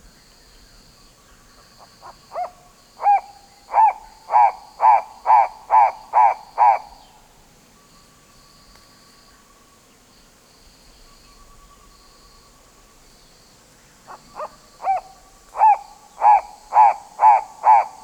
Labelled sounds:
Fischer's Turaco (Tauraco fischeri)
- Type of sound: song